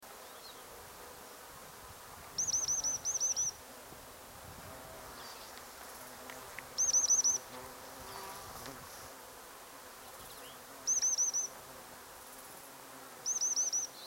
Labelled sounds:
Robin Accentor (Prunella rubeculoides)
- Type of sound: call
- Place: along S209 road east of Tangkexiang, Zoige grasslands, Sichuan, China
- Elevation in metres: 3600
- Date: 2014-07-17 12:55
- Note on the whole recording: Bird calling from top of low rock on slope, about 100 meters from the S209 road. Sunny, warm weather. Recorded with internal microphone of Edirol R09-HR